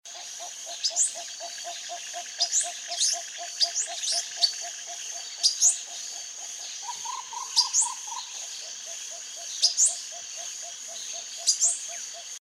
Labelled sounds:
Silver-beaked Tanager (Ramphocelus carbo)
- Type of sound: subsong
- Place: Rio Araguaia, Parque Estadual do Cantão, Pium, Tocantins, Brazil
- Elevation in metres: 170
- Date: 2000-01-26 6:21
- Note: DCB 305-12Bb